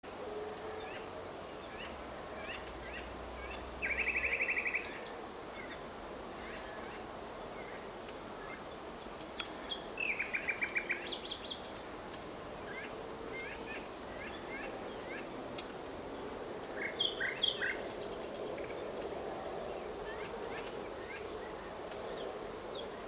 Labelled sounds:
Common Nightingale (Luscinia megarhynchos)
- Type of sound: song
- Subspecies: golzii
- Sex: male
- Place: Temirlan, Ordabasy District, South Kazakhstan, Kazakhstan
- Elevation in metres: 280
- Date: 2014-05-14 18:30